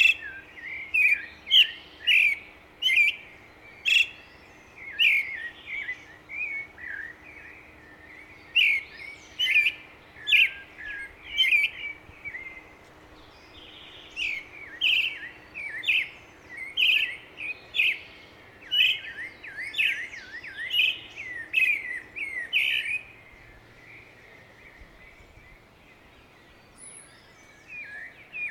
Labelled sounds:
Creamy-bellied Thrush (Turdus amaurochalinus)
- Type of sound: song